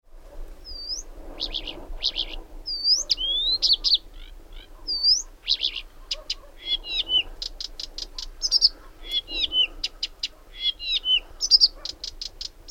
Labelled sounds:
Blyth's Reed Warbler (Acrocephalus dumetorum)
- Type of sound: song
- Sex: male
- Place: Działdowo (near Kurki), działdowski, warmińsko-mazurskie, Poland
- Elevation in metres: 140
- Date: 2018-06-06 23:30